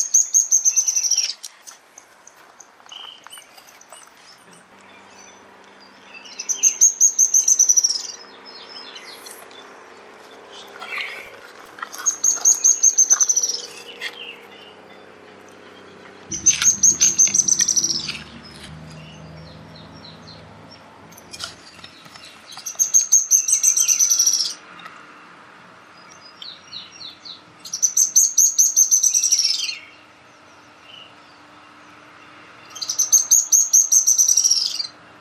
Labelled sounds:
Grey-headed Spinetail (Cranioleuca semicinerea)